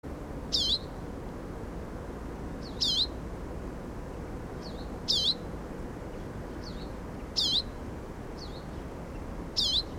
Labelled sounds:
Common Rosefinch (Carpodacus erythrinus)
- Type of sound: begging call
- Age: juvenile
- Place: Botanicheskiy sad (near Cheboksary), Gorod Cheboksary, Chuvashia Republic, Russian Federation
- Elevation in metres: 180
- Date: 2019-06-26 07:00